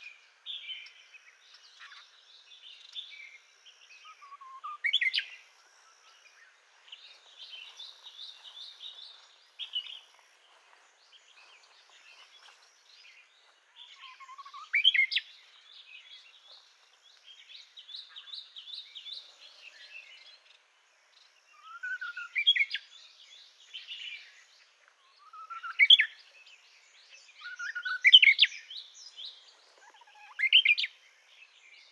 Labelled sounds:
Manchurian Bush Warbler (Horornis canturians)
- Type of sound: song